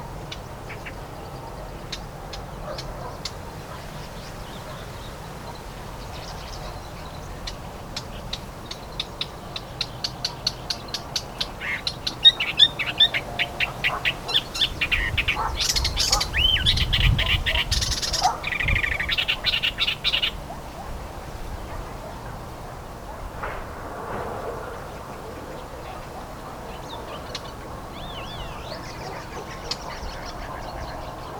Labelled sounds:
Thick-billed Warbler (Arundinax aedon)
- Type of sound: song